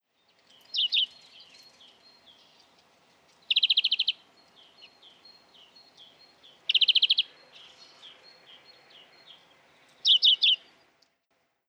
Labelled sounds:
European Greenfinch (Chloris chloris)
- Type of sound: call
- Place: Umeå stad, Västerbottens län, Sweden
- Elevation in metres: 10
- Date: 2022-02-22 13:30